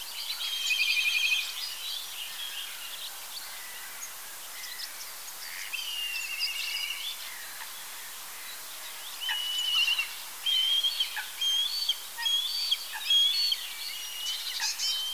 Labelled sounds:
Black Kite (Milvus migrans)
- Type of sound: call